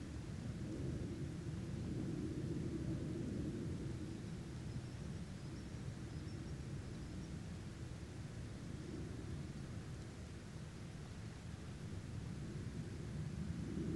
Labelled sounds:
Common Sandpiper (Actitis hypoleucos)
- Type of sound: song
- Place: Ballyvoge, Cork, County Cork, Ireland
- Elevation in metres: 50
- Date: 2022-05-23 02:00